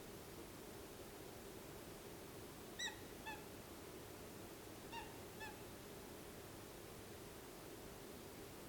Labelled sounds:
Eurasian Coot (Fulica atra)
- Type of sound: call, flight call, nocturnal flight call
- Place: Filey, North Yorkshire, England, United Kingdom
- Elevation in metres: 50
- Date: 2024-02-24 02:00